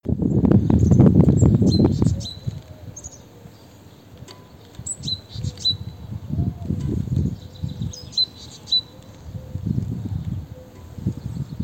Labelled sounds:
Great Tit (Parus major)
- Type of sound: call
- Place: El Condado (near Almonte), Huelva, Andalucía, Spain
- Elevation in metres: 10
- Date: 2020-02-22 10:22
- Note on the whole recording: Grabado en bosque denso de PINOS con poco sotobosque. Grabación amplificada